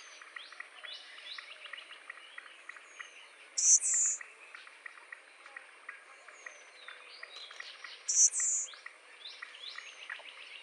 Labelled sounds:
Yellow-billed Cuckoo (Coccyzus americanus)